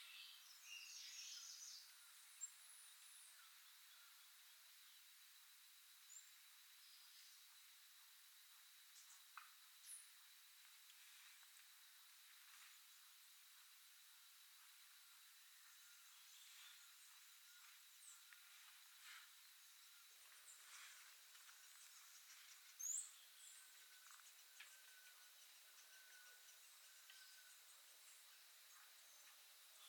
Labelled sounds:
Orange-breasted Fruiteater (Pipreola jucunda)
- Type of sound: call